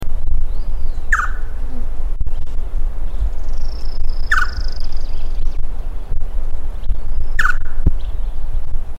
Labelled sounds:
Crested Gallito (Rhinocrypta lanceolata)
- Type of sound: song
- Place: 18km northeast of JV Gonzales, Salta, Argentina
- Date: 2004-11-21 8:30
- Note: 15 mins after playback